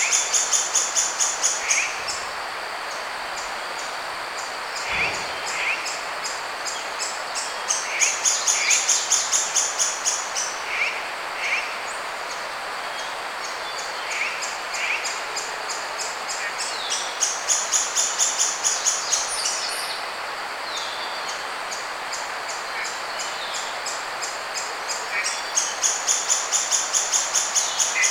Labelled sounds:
Scaly-throated Foliage-gleaner (Anabacerthia variegaticeps)